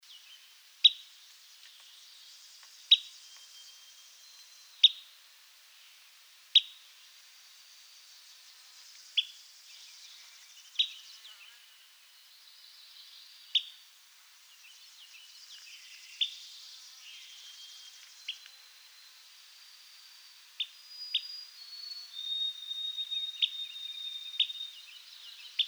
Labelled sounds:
Alder Flycatcher (Empidonax alnorum)
- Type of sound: call, song
- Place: Luyben Mainline Access Road, Liard Highway, British Columbia, Canada
- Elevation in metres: 500
- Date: 2014-06-16 05:56